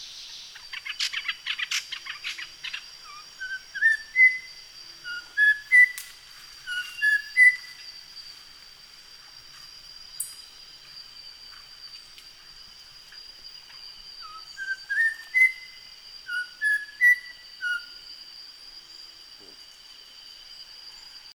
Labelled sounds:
Sooty Ant Tanager (Habia gutturalis)